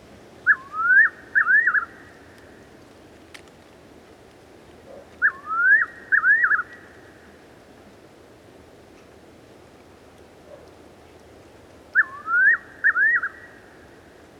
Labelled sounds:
Fiery-necked Nightjar (Caprimulgus pectoralis)
- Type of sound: song